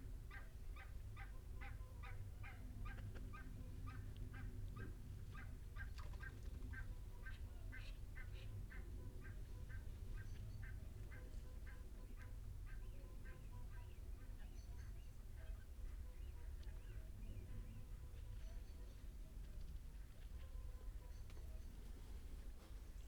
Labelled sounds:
Barnacle Goose (Branta leucopsis)